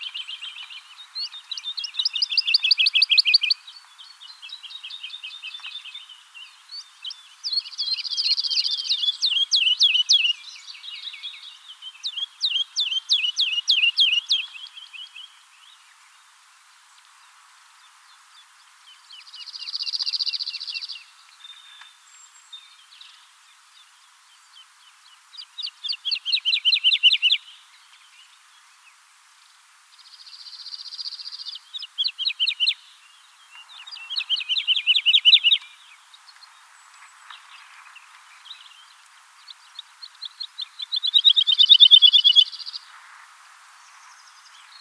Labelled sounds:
Woodlark (Lullula arborea)
- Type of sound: song
- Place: Santu Lussurgiu, Provincia di Oristano, Sardegna, Italy
- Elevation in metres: 1000
- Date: 2017-05-15 13:00